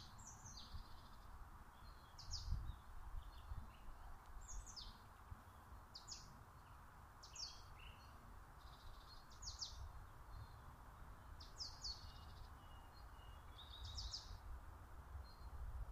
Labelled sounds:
Marsh Tit (Poecile palustris)
- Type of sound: call